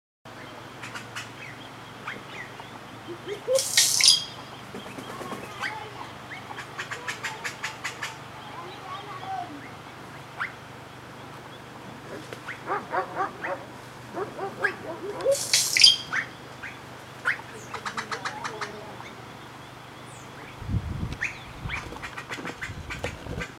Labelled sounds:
Russet-backed Oropendola (Psarocolius angustifrons)
- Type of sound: alarm call
- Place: Los martires, Colombia
- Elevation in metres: 2100
- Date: 2017-11-11 10:30